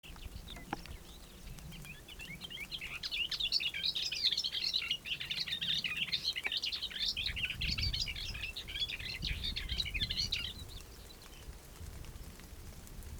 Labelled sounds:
Booted Warbler (Iduna caligata)
- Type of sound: song
- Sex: male
- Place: Sursky District, Ulyanovskaya oblast', Russian Federation
- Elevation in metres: 110
- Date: 2019-05-22 06:00